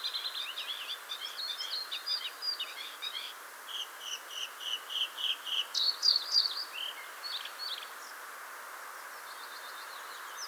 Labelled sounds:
Bluethroat (Luscinia svecica)
- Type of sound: song